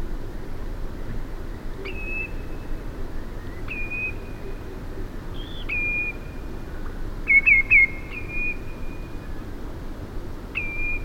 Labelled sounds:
Common Greenshank (Tringa nebularia)
- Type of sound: call